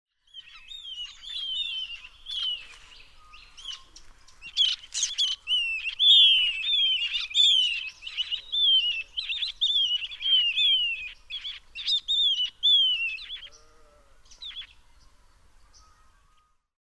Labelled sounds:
Shining Bronze Cuckoo (Chrysococcyx lucidus)
- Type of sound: call
- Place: Dunach Nature Conservation Reserve, Victoria, Australia
- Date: 2023-10-14 08:00